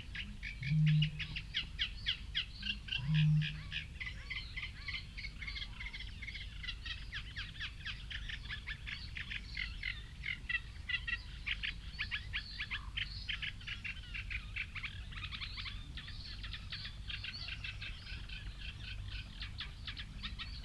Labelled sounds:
Eurasian Bittern (Botaurus stellaris)
- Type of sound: song